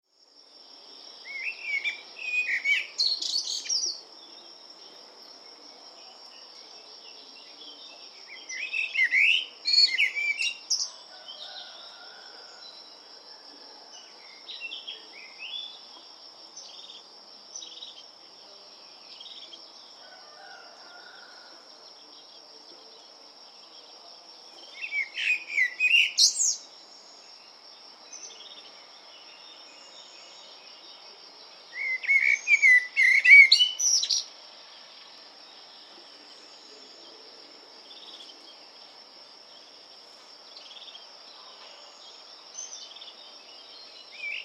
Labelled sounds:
Common Blackbird (Turdus merula)
- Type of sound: song
- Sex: male
- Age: adult
- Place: Ribeiras do Sarela, Vista Alegre, Santiago, Galicia, Spain
- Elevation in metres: 240
- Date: 2022-05-07 12:30
- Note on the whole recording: HPF 1000, LPF 7000 Hz